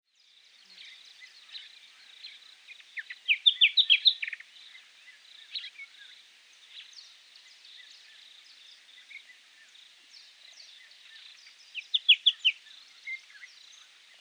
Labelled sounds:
Chestnut-vented Warbler (Curruca subcoerulea)
- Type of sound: song
- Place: Vaalkop Dam, Bird Sanctuary section, North West, South Africa
- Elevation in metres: 1000
- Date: 2015-12-26 09:00
- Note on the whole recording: Singing sweetly while foraging